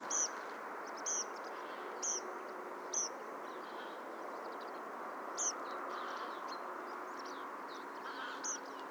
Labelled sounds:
Tree Pipit (Anthus trivialis)
- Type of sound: flight call
- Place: Degernäs, Umeå, Västerbottens län, Sweden
- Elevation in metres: 10
- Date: 2018-09-14 06:30